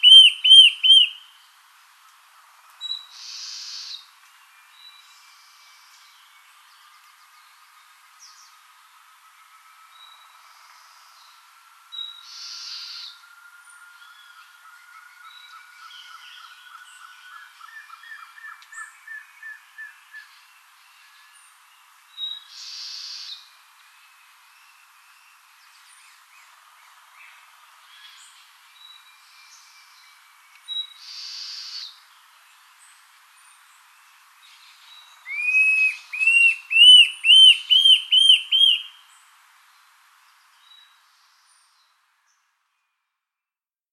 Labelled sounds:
Tufted Antshrike (Mackenziaena severa)
- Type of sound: song